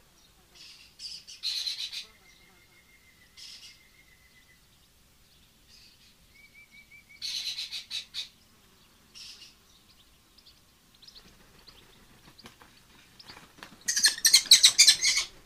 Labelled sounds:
Lesser Kestrel (Falco naumanni)